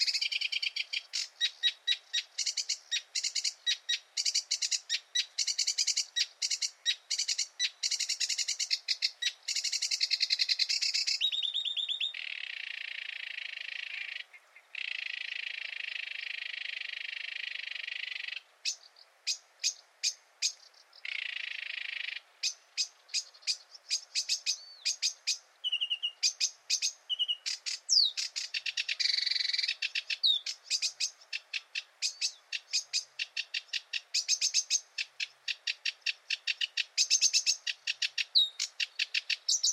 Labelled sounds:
Sedge Warbler (Acrocephalus schoenobaenus)
- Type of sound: song